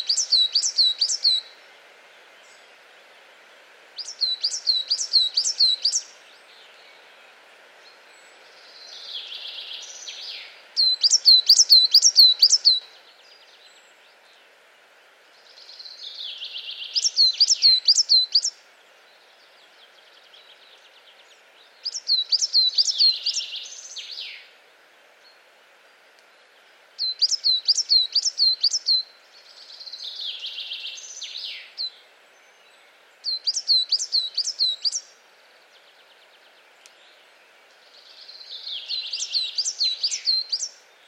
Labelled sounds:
Coal Tit (Periparus ater)
- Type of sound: song